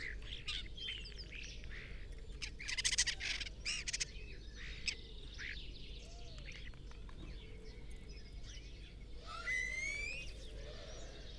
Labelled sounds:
Common Starling (Sturnus vulgaris)
- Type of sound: call
- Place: Ryedale District (near Helperthorpe), North Yorkshire, England, United Kingdom
- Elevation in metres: 80
- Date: 2017-03-22 05:19